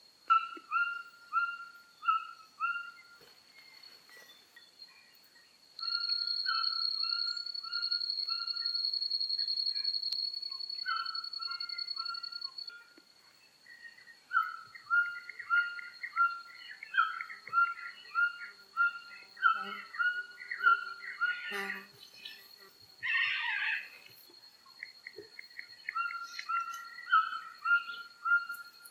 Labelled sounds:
White-throated Toucan (Ramphastos tucanus)
- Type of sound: song
- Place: Sinop, Mato Grosso, Estrada Clotilde, Brazil
- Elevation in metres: 380
- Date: 2022-09-17 6:37
- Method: in the hand